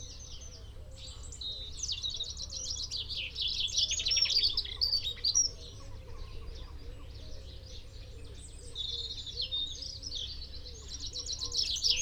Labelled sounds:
Common Chaffinch (Fringilla coelebs)
- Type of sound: song